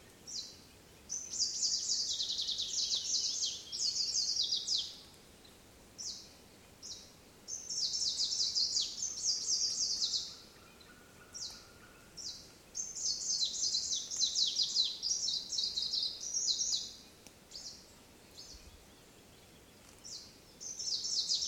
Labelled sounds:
Greenish Warbler (Phylloscopus trochiloides)
- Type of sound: song